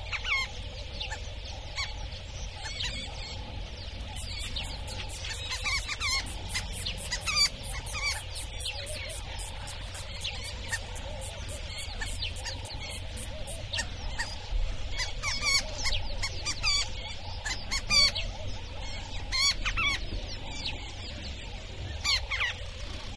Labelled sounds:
Southern White-crowned Shrike (Eurocephalus anguitimens)
- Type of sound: call